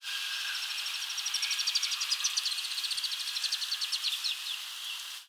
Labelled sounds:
Alpine Swift (Tachymarptis melba)
- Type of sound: flight call
- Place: Oberallgäu (near Sonthofen), Schwaben, Bayern, Germany
- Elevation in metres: 750
- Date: 2022-06-15 11:00